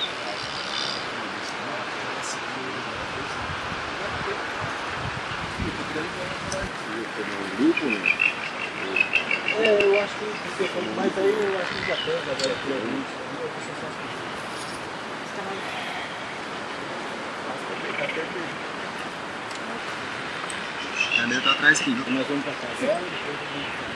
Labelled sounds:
Red-footed Booby (Sula sula)
- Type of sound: song